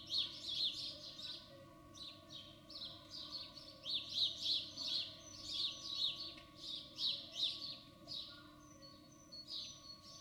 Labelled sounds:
House Sparrow (Passer domesticus)